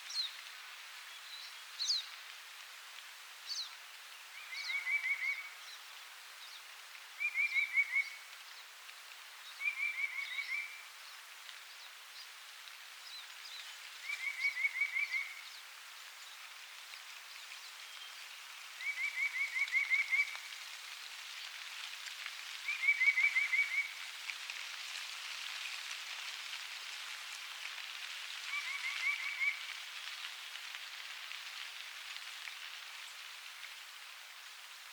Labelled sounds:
White-breasted Nuthatch (Sitta carolinensis)
- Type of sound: song